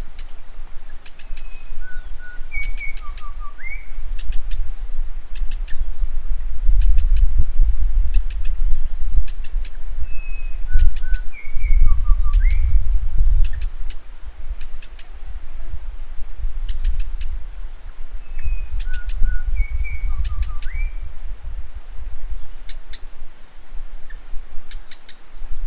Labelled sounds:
Antioquia Wren (Thryophilus sernai)
- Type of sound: call